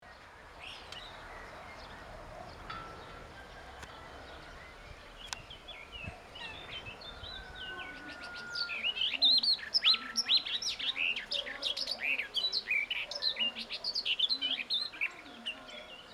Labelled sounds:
Garden Warbler (Sylvia borin)
- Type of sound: song
- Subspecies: borin
- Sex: male
- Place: Toky, Pidvolochys'kyi district, Ternopil's'ka oblast, Ukraine
- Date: 2017-05-22 09:42